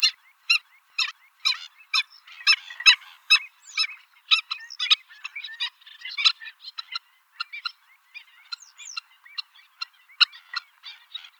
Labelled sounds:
Little Tern (Sternula albifrons)
- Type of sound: flight call
- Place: Castiglione della Pescaia, Provincia di Grosseto, Toscana, Italy
- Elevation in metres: 0
- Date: 2015-06-01 10:00